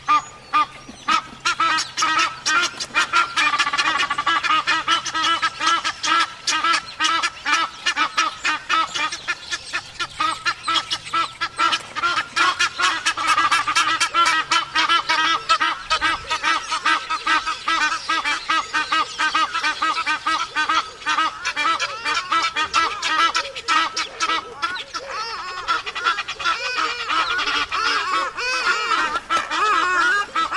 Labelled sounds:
Egyptian Goose (Alopochen aegyptiaca)
- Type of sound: call
- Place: Rift Valley Resort, Lake Naivasha, Kenya
- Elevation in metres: 2100
- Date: 2014-12-09 07:00